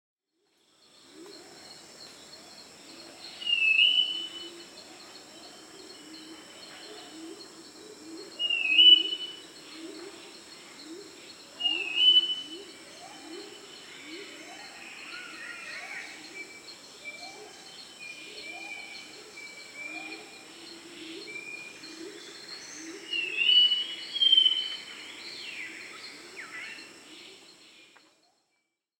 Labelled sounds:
Grey-headed Robin (Heteromyias cinereifrons)
- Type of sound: song
- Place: Wooroonooran, Tablelands Regional, Queensland, Australia
- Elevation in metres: 700
- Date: 2020-01-15 09:00